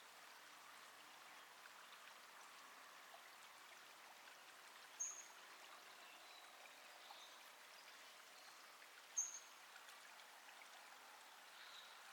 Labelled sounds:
Cordilleran Flycatcher (Empidonax occidentalis)
- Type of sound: call